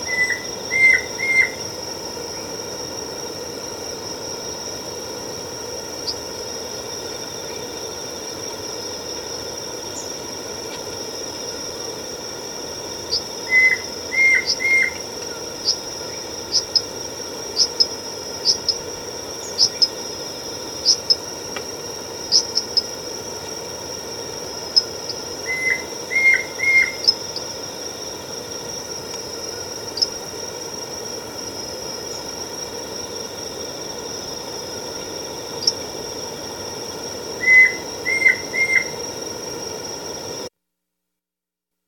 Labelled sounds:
White-bellied Antpitta (Grallaria hypoleuca)